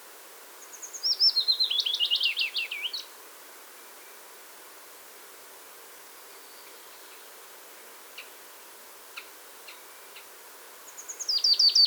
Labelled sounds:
Willow Warbler (Phylloscopus trochilus)
- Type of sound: song